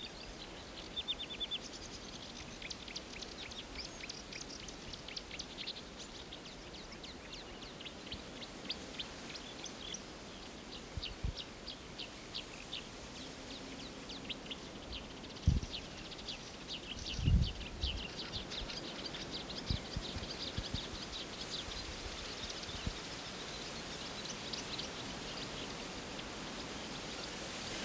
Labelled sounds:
Marsh Warbler (Acrocephalus palustris)
- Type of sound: song